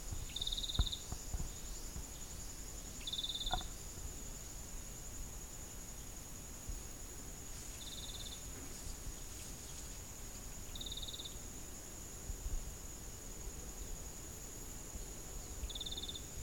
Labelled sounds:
Dark-necked Tailorbird (Orthotomus atrogularis)
- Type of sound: song
- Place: SAFE project, Sabah, Borneo, Malaysia
- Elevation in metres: 200
- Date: 2019-11-21 07:32